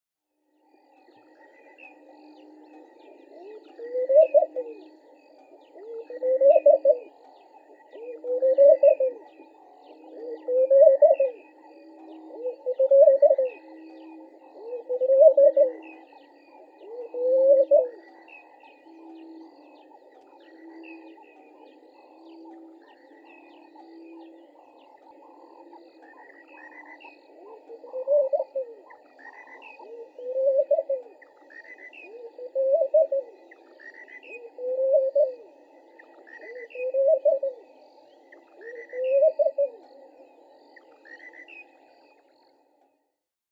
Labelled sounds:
Laughing Dove (Spilopelia senegalensis)
- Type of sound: song
- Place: Punda Maria area, Kruger National Park, Limpopo, South Africa
- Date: 2013-02-08 06:00